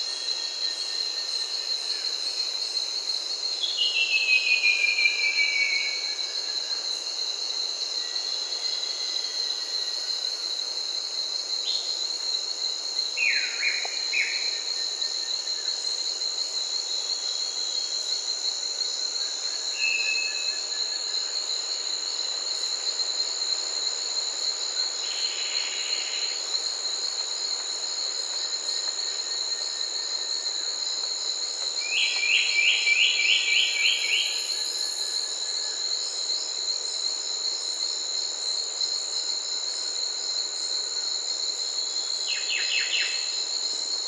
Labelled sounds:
Lawrence's Thrush (Turdus lawrencii)
- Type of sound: song
- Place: Tumupasa, Iturralde, Departamento de La Paz, Bolivia
- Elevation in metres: 500
- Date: 2017-11-08 08:00
- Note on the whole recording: Feeling quite sick all morning so few recordings from this interesting, rather swampy lowland site, about half our drive down from Sadiri Lodge. Along road to Tuichi? Highpass 400 Hz or so, suffering from crappy contact or crappy cable causing breaks (and misery back at home!)